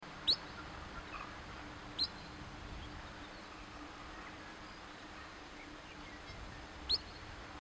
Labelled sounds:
New Zealand Plover (Charadrius obscurus)
- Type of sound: call
- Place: Te Kouma, Thames-Coromandel District, Waikato, New Zealand
- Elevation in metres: 10
- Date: 2017-10-02 12:30
- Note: A bird calling while appearing to defend a patch of grass by a beach